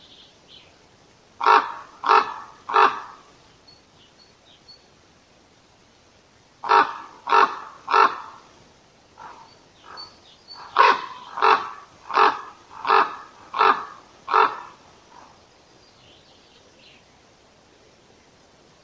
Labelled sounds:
Northern Raven (Corvus corax)
- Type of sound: call